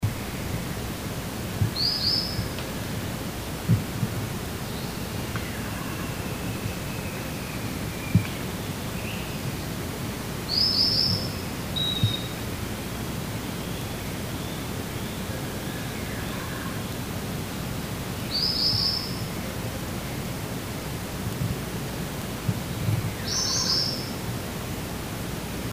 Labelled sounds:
White-lored Tyrannulet (Ornithion inerme)
- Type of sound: song
- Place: Right bank of Rio Teles Pires, Jacareacanga, Para, Brazil
- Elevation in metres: 190
- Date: 2009-06-03 06:45